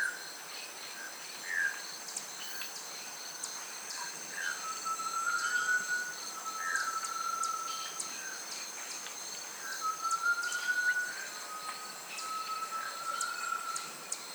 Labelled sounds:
Thicket Antpitta (Hylopezus dives)
- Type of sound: song